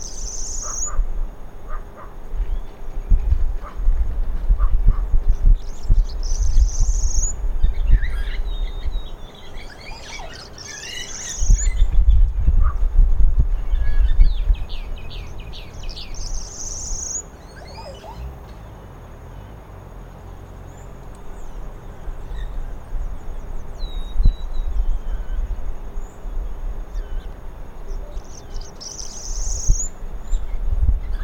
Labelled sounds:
Blue-and-white Swallow (Pygochelidon cyanoleuca)
- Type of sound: masl approx song
- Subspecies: cyanoleuca
- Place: El Castillo Village Arenal, Costa Rica
- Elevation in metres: 630
- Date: 2022-04-19 17:00